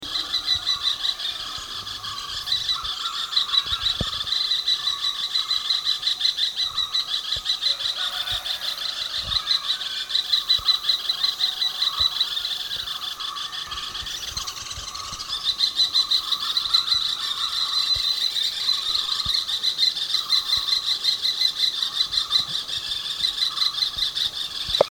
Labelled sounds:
Heart-spotted Woodpecker (Hemicircus canente)
- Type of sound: call
- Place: Top Slip, Indira Gandhi National Park, Coimbatore, Tamil Nadu, India
- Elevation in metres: 751
- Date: 2010-01-19
- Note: 3 excited birds